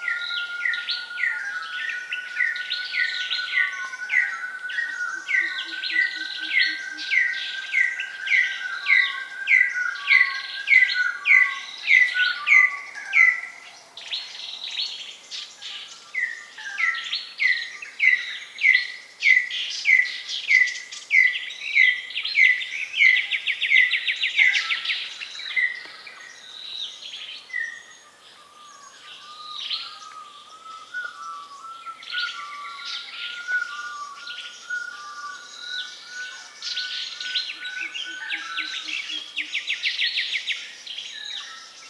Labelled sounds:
Orange-necked Partridge (Arborophila davidi)
- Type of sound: duet, song
- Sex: male
- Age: adult
- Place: Gia Canh, Định Quán District, Dong Nai, Vietnam
- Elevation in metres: 130
- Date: 2023-03-24 08:30
- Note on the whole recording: Same as XC799460, XC799462, XC799463, XC799464, XC799465, XC799467